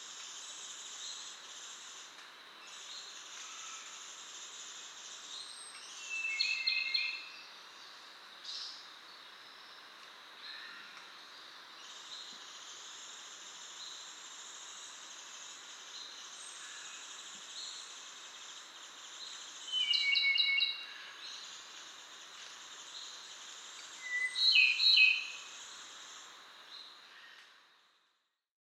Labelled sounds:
Ryukyu Robin (Larvivora komadori)
- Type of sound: song